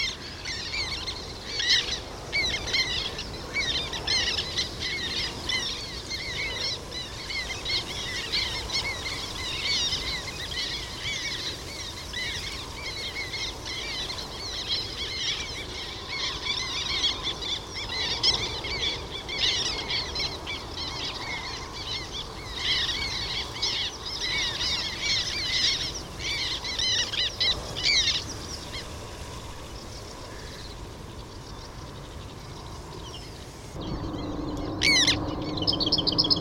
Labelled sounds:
Black Tern (Chlidonias niger)
- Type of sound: call